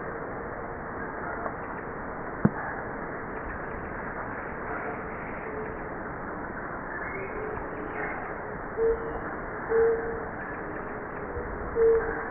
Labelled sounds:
Tambourine Dove (Turtur tympanistria)
- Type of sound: song